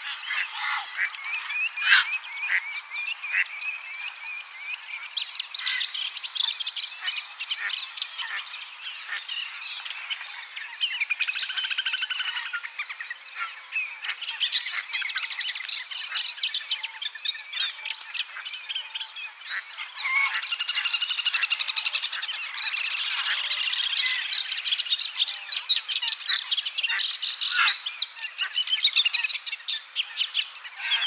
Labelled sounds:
Moustached Warbler (Acrocephalus melanopogon)
- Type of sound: song